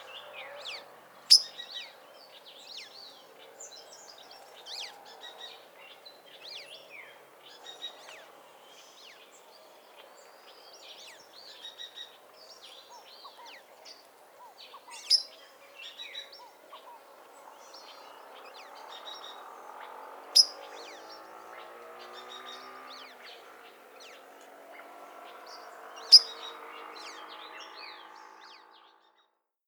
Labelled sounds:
Orinoco Saltator (Saltator orenocensis)
- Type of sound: call
- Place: Santuario de Flora y Fauna Los Flamencos, La Guajira, Colombia
- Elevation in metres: 0
- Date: 2018-12-05 07:30